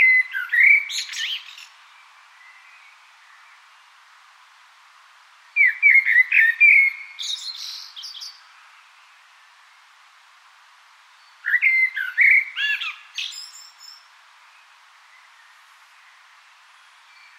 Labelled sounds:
Common Blackbird (Turdus merula)
- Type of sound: song